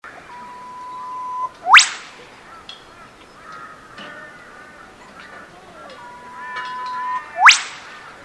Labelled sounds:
Eastern Whipbird (Psophodes olivaceus)
- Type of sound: song
- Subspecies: olivaceus
- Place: Bunya Mountains, South Burnett Regional, Queensland, Australia
- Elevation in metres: 1000
- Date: 2014-10-08 10:00
- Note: Two song sequences, editted (time between songs in real life was about 30 seconds). A territorial dispute between two birds at the rainforest's edge. The bird showed itself in the open, on a fench and on a track